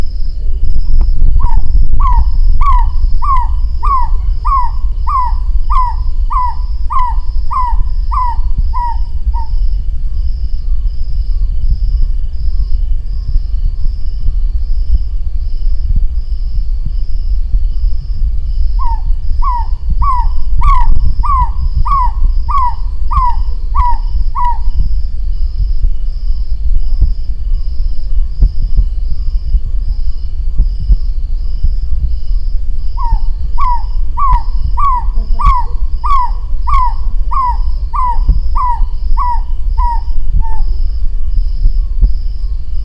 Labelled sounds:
African Barred Owlet (Glaucidium capense)
- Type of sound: call
- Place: Berg-en-Dal rest camp. Kruger National Park, Ehlanzeni District Municipality, Mpumalanga, South Africa
- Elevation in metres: 360
- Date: 2024-03-27 20:00